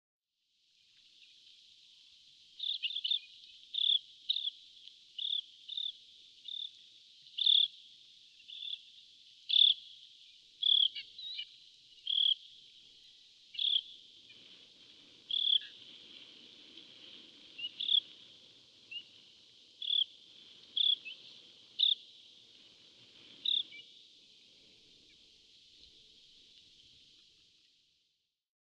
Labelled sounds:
Baird's Sandpiper (Calidris bairdii)
- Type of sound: call
- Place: Lake north of Abra Pampa, Jujuy, Argentina
- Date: 2013-10-17 16:00